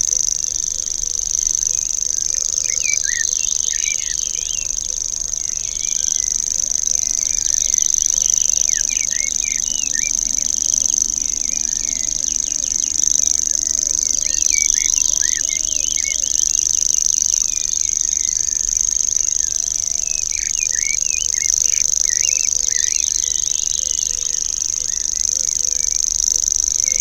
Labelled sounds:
Common Grasshopper Warbler (Locustella naevia)
- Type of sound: song